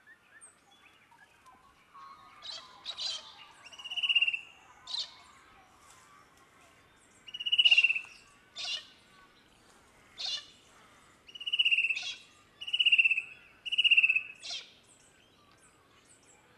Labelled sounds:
Fan-tailed Cuckoo (Cacomantis flabelliformis)
- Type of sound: song